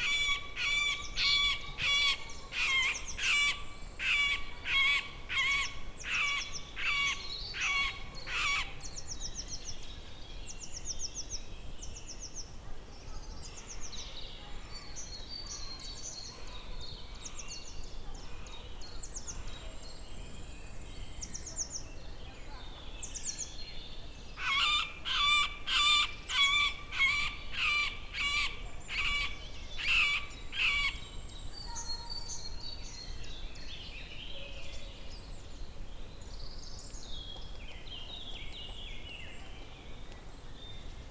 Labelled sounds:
Middle Spotted Woodpecker (Dendrocoptes medius)
- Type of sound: song